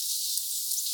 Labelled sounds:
Savannah Sparrow (Passerculus sandwichensis)
- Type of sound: flight call
- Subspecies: princeps
- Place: Barnegat Light, Ocean County, New Jersey, United States
- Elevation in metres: 0
- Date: 2022-02-21 09:00